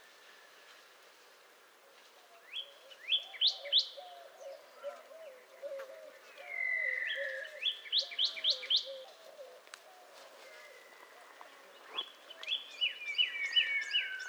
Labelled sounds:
Montezuma Quail (Cyrtonyx montezumae)
- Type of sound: duet